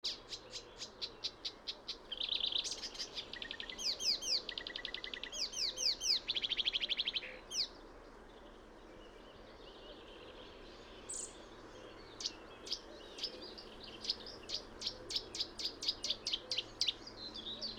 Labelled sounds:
Marsh Warbler (Acrocephalus palustris)
- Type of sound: song
- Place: Östhammar Municipality, Uppsala län, Sweden
- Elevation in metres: 30
- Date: 2018-06-01 06:20